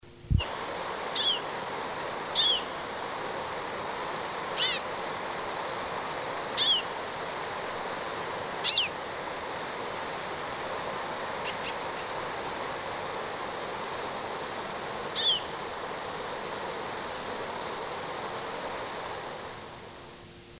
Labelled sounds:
Thick-billed Siskin (Spinus crassirostris)
- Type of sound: call
- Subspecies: amadoni
- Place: Cusco: Abra Malaga (Polylepis woodland), Peru
- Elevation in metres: 4250
- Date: 1983-07-17